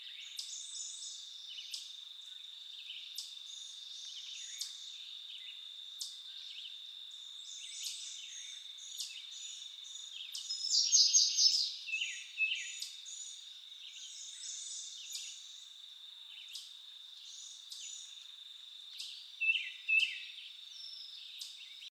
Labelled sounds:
Tufted Titmouse (Baeolophus bicolor)